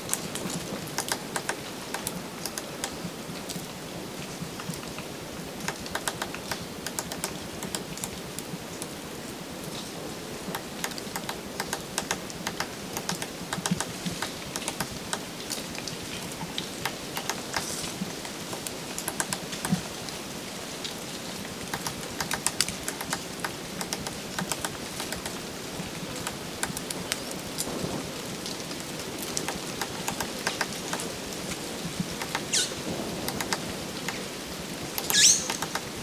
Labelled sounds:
Ecuadorian Piculet (Picumnus sclateri)
- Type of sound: drumming